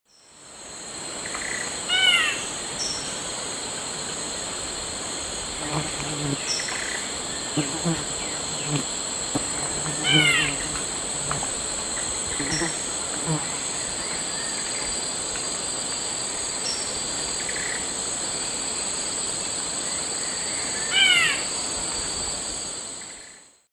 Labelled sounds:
Slate-colored Grosbeak (Saltator grossus)
- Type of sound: call
- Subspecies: grossus
- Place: Pastaza: Kapawi area, left bank Río Pastaza, Ecuador
- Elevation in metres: 250